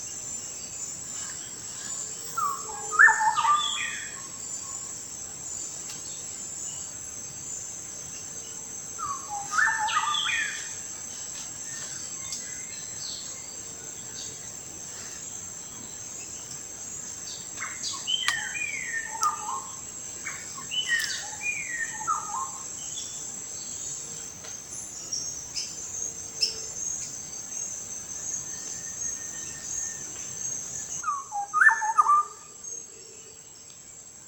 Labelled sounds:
Black-bellied Wren (Pheugopedius fasciatoventris)
- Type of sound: call, song
- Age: adult, juvenile
- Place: Pipeline Road, Soberania National Park, Panama
- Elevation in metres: 70
- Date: 2020-07-23 07:30
- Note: Same dueting adults and chipping fledgling as in XC580301